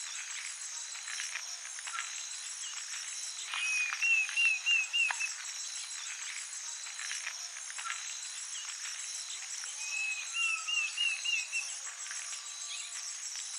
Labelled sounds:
Diederik Cuckoo (Chrysococcyx caprius)
- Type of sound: song
- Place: Twifo, Central, Ghana
- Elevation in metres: 150
- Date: 2018-04-30 06:30
- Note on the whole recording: Single bird calling about 15 meters away and about 10 meters high, sitting on branch in large tree